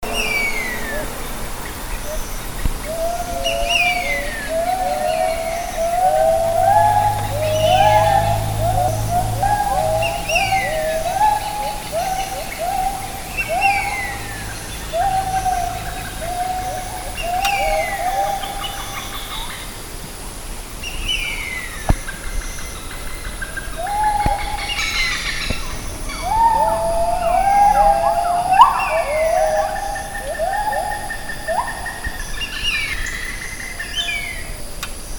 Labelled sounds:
Jerdon's Baza (Aviceda jerdoni)
- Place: Radar Station Road, Khao Yai National Park, Thailand
- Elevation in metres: 750
- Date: 2023-07-16 10:00
- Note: White-handed Gibbons as well